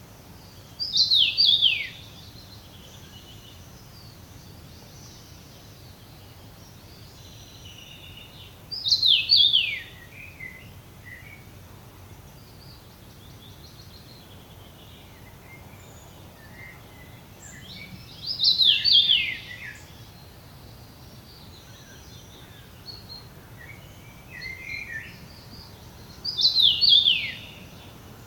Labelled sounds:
Common Rosefinch (Carpodacus erythrinus)
- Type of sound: song
- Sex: male
- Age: adult
- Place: Helsinki, Helsinki, Uusimaa, Finland
- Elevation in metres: 10
- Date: 2020-06-21 05:30